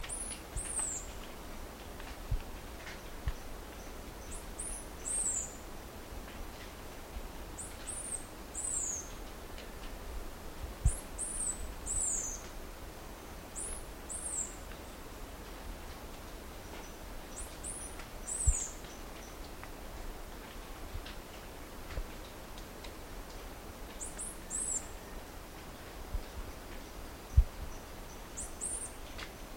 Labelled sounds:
Glistening-green Tanager (Chlorochrysa phoenicotis)
- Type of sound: song
- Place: Altaquer, RN Rio Nambi, Narino, Colombia
- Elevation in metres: 1100
- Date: 2004-08-16 8:00
- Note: Grupo de al menos 3 ind